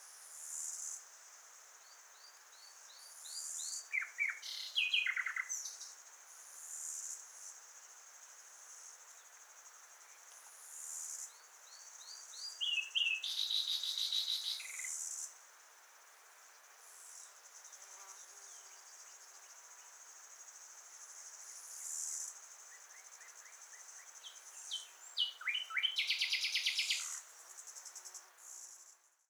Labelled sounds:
Common Nightingale (Luscinia megarhynchos)
- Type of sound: song